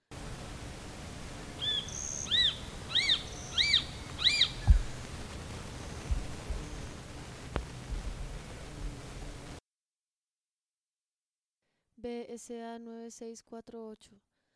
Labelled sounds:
Roadside Hawk (Rupornis magnirostris)
- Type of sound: song
- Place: Ecoparque Los Besotes, Valledupar, Cesar, Colombia
- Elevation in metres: 500
- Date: 2002-07-11